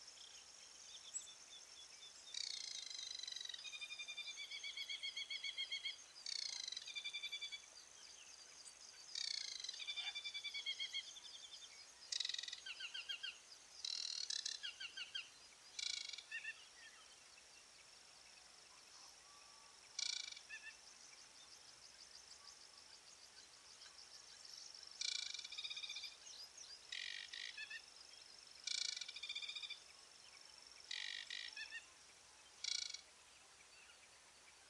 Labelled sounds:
Aquatic Warbler (Acrocephalus paludicola)
- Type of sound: song
- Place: Lawki Swamp, Biebrza NP, Gm. Trzcianne, moniecki, podlaskie, Poland
- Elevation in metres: 100
- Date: 2020-06-29 04:25
- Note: swamp, automatic recorder